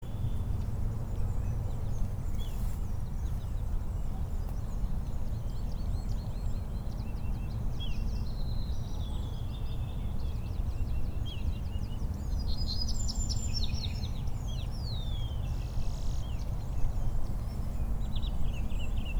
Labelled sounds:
Little Ringed Plover (Charadrius dubius)
- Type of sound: flight call
- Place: Noyabrsk, Gorod Noyabr'sk, Yamalo-Nenetskiy, Russian Federation
- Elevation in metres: 90
- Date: 2018-06-01 18:30